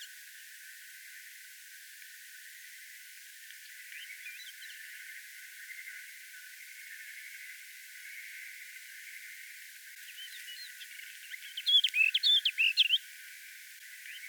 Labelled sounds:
Hume's Whitethroat (Sylvia althaea)
- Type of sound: song